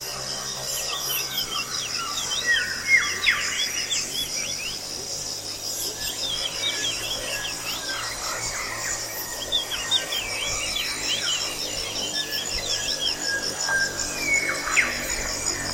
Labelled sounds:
Black-chinned Whistler (Pachycephala mentalis)
- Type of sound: song
- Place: Buli Road, East Halmahera, North Maluku, Indonesia
- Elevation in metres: 550
- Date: 2014-09-19 08:30